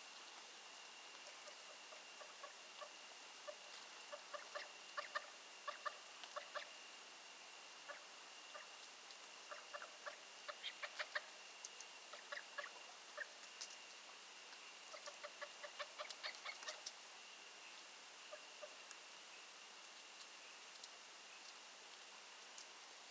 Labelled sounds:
Griffon Vulture (Gyps fulvus)